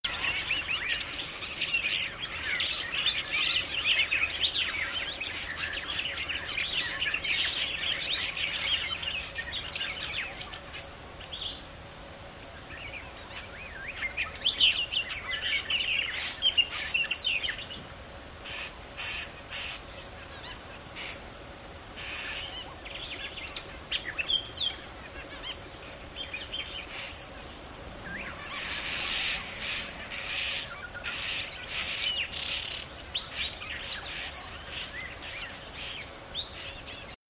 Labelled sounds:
Black-bellied Starling (Notopholia corusca)
- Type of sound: alarm call, call, flight call, song
- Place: Port Alfred, Eastern Cape, South Africa
- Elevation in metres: 0
- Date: 2014-07-11 10:33
- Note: Flock alarmed and frightened off when Trumpeter Hornbills arrived on the scene